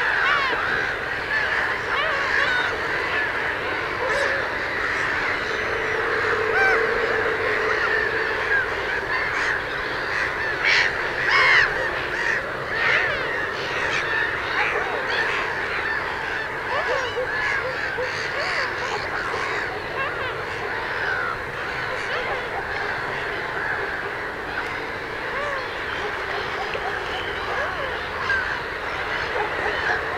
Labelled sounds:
Lesser Black-backed Gull (Larus fuscus)
- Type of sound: flight call